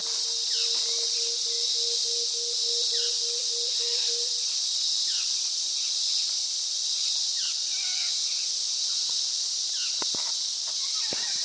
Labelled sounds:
Stephan's Emerald Dove (Chalcophaps stephani)
- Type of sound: call
- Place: Garu WMA, West New Britain Province, Papua New Guinea
- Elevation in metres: 30
- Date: 2019-09-16 07:30
- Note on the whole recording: Soft low calls from single individual high in trees